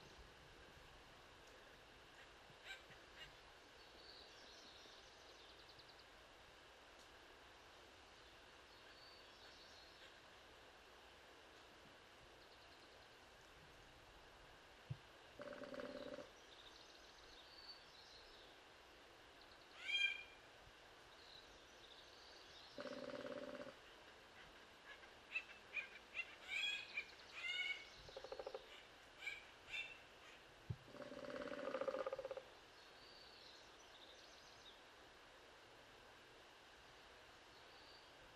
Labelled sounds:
Acorn Woodpecker (Melanerpes formicivorus)